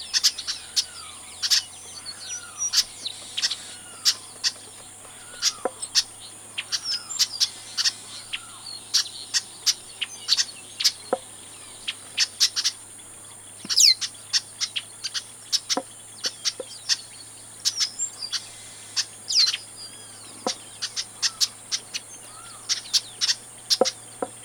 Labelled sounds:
Chestnut-capped Blackbird (Chrysomus ruficapillus)
- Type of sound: canto